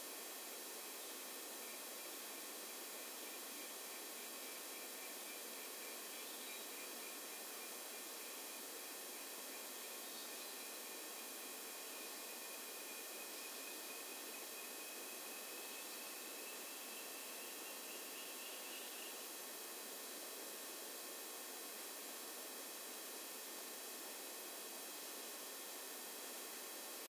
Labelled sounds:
Moluccan Cuckoo (Cacomantis aeruginosus)
- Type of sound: song